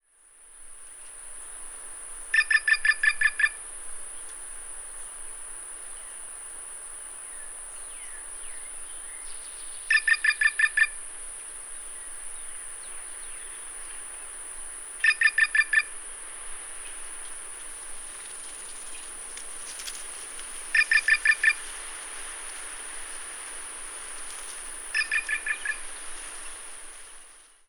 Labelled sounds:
Green Jay (Cyanocorax luxuosus)
- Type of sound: call
- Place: Welder Wildlife Refuge, San Patricio County, Texas, United States
- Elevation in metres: 12
- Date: 2008-05-30 18:53